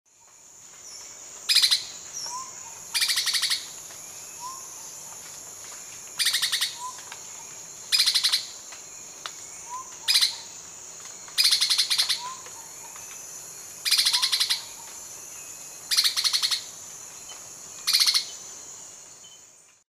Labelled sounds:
Zeledon's Antbird (Percnostola zeledoni)
- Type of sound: alarm calls
- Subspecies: macrorhyncha
- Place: Esmeraldas: Charco Vicente, Río San Miguel, Cotacachi-Cayapas Ecological Reserve, Ecuador
- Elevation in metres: 300